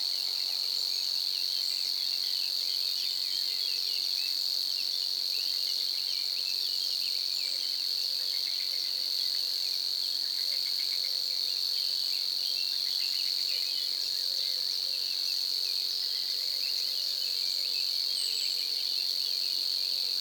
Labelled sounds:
Savi's Warbler (Locustella luscinioides)